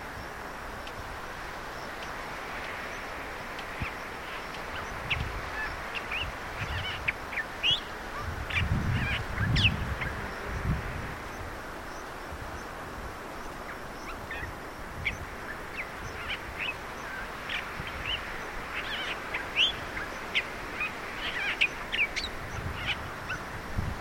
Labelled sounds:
Greater Blue-eared Starling (Lamprotornis chalybaeus)
- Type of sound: song